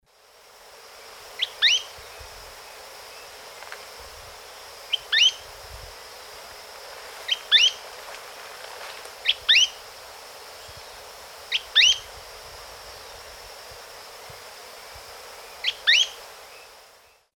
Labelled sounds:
Azara's Spinetail (Synallaxis azarae)
- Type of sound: song
- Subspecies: ochracea
- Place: Loja: Celica-Zapotillo road, Ecuador
- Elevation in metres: 1600